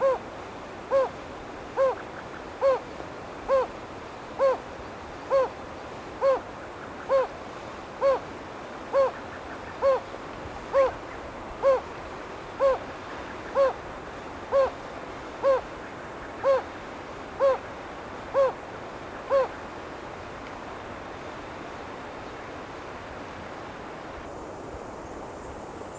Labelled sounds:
Jocotoco Antpitta (Grallaria ridgelyi)